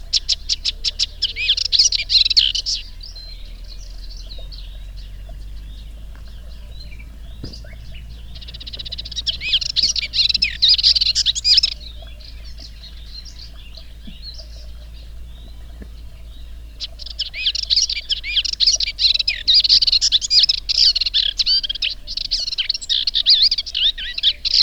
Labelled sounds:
Melodious Warbler (Hippolais polyglotta)
- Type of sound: song